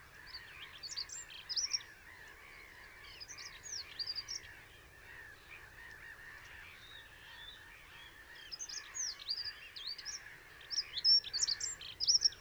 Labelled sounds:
Dunnock (Prunella modularis)
- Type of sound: song